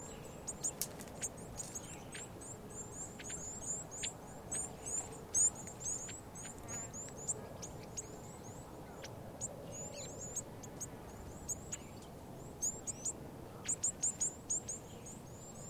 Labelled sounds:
Red-cheeked Cordon-bleu (Uraeginthus bengalus)
- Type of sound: call, flight call
- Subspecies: bengalus
- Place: Kollo, Tillabéri Region, Niger
- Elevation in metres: 240
- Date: 2018-12-09 08:00